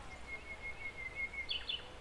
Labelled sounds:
Common Nightingale (Luscinia megarhynchos)
- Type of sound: song
- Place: Baix Camp (near Cambrils), Tarragona, Catalunya, Spain
- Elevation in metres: 0
- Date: 2020-06-07 10:30